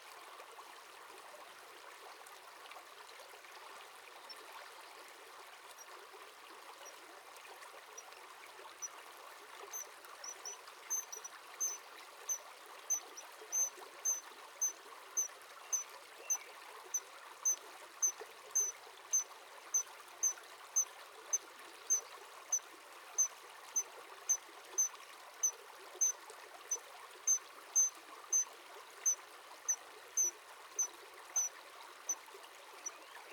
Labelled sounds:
White-throated Dipper (Cinclus cinclus)